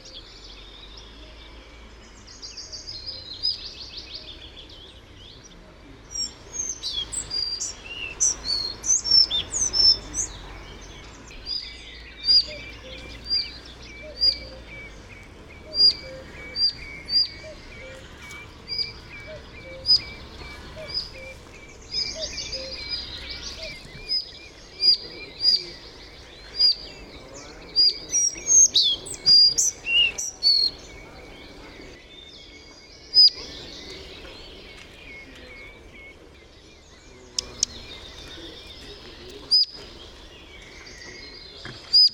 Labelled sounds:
Collared Flycatcher (Ficedula albicollis)